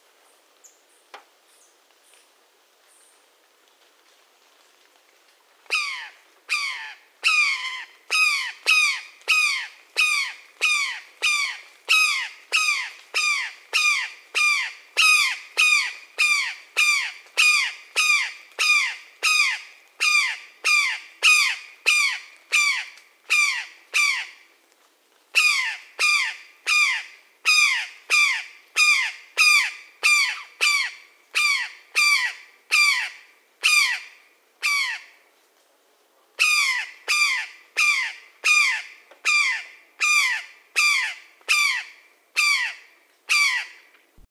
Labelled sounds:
Brown Jay (Psilorhinus morio)
- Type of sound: alarm call